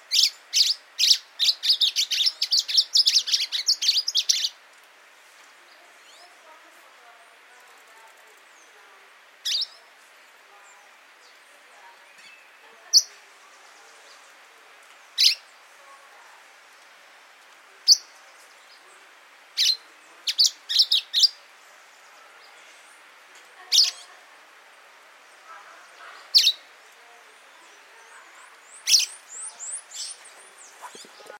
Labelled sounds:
Orange-fronted Yellow Finch (Sicalis columbiana)